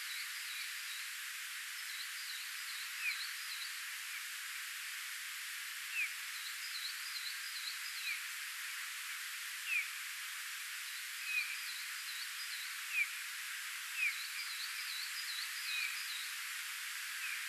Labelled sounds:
Eurasian Bullfinch (Pyrrhula pyrrhula)
- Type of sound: call